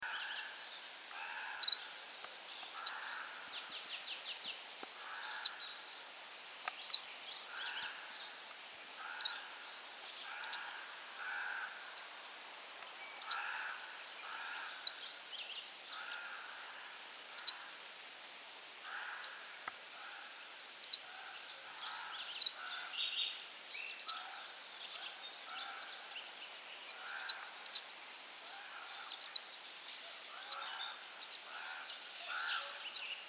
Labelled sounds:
Yellow-browed Warbler (Phylloscopus inornatus)
- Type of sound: call, song
- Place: Mungunmorit, Töv (not exact location), Mongolia
- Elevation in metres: 1600
- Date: 2017-06-07 05:11